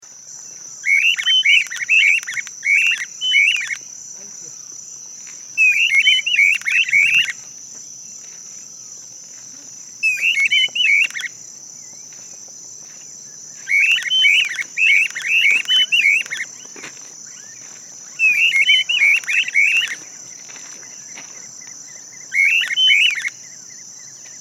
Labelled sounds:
Streamer-tailed Tyrant (Gubernetes yetapa)
- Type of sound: duet, song
- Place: 'Snipe Spot', Cachoeiras de Macacu, RJ, Brazil
- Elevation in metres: 30
- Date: 2014-08-31 17:15
- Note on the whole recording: Male-female pair attracted by playback to a rural road adjacent to an open ag field. Signal amplified a few dB, and noise below 100 Hz filtered